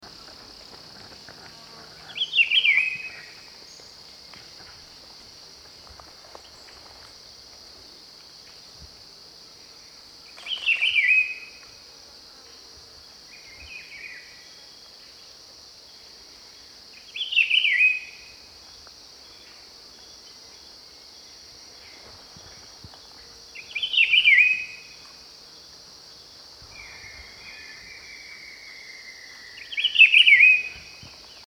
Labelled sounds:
Rufous-browed Peppershrike (Cyclarhis gujanensis)
- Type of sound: song
- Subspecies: gujanensis
- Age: adult
- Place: Barra do Bugres, Barra do Bugres, Mato Grosso, Brazil
- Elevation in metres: 280
- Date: 2020-11-08 17:00